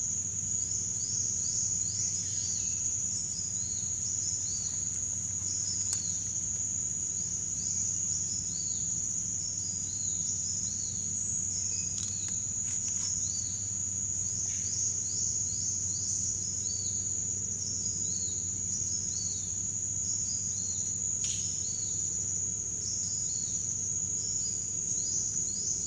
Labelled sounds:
Ruby-cheeked Sunbird (Chalcoparia singalensis)